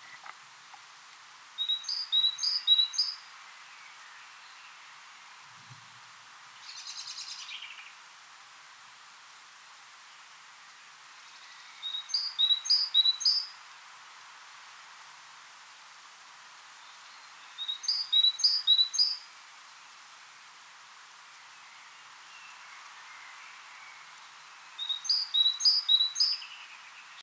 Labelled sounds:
Great Tit (Parus major)
- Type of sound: song